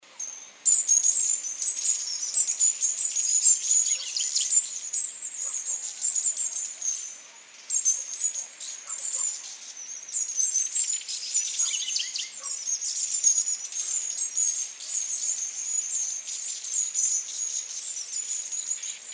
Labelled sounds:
Green-backed Firecrown (Sephanoides sephaniodes)
- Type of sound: chorus
- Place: Quilpué, Valparaiso, Chile
- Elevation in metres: 180
- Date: 2022-07-08 13:20
- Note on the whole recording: DCB 844-10